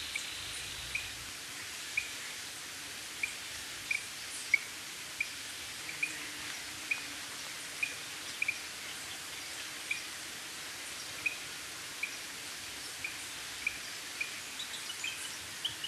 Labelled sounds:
Fire-eyed Diucon (Pyrope pyrope)